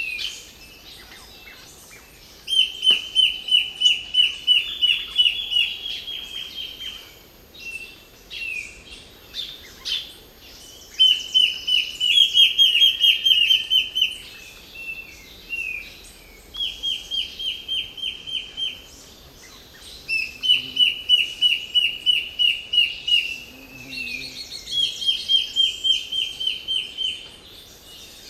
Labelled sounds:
Zeledon's Antbird (Percnostola zeledoni)